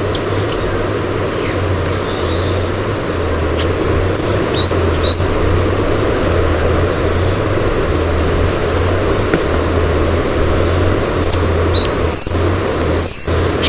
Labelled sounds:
Scaly-breasted Hummingbird (Phaeochroa cuvierii)
- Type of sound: song